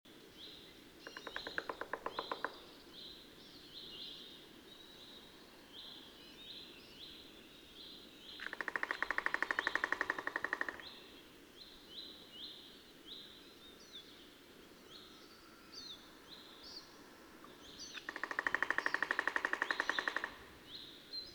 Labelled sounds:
Eurasian Three-toed Woodpecker (Picoides tridactylus)
- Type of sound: call, drumming
- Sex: male
- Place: Tivedens National Park, Västergötland, Sweden
- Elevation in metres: 170
- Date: 2014-04-19 09:22